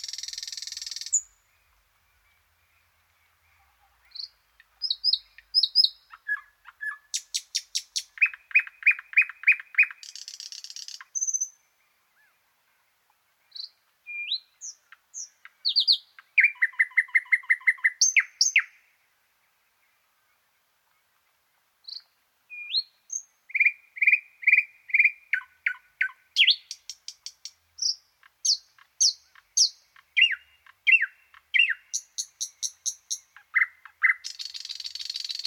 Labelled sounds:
Thrush Nightingale (Luscinia luscinia)
- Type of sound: song